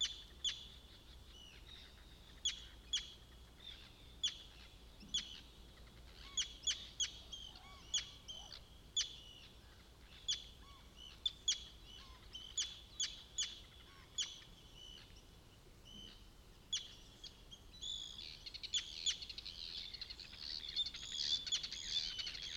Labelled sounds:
Arctic Tern (Sterna paradisaea)